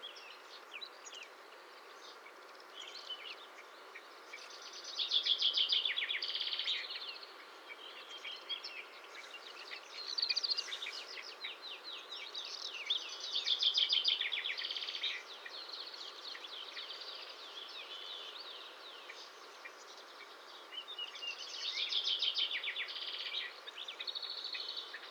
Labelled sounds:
Rock Partridge (Alectoris graeca)